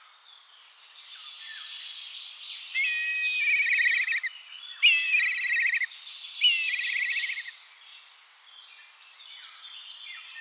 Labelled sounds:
Black Kite (Milvus migrans)
- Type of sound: song
- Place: Galez, Hautes-Pyrénées, Occitanie, France
- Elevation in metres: 460
- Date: 2020-06-28 12:39
- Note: TascamDR05 - Dodotronic parabole